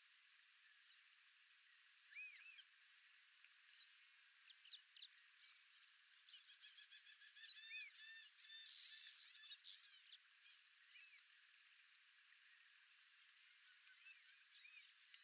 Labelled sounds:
Savannah Sparrow (Passerculus sandwichensis)
- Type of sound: song